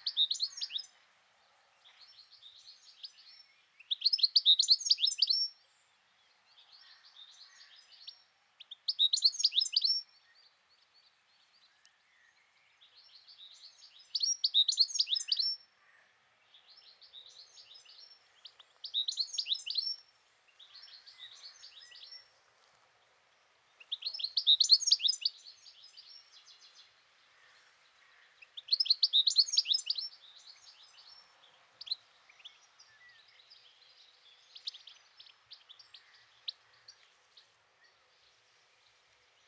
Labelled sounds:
European Goldfinch (Carduelis carduelis)
- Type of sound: duet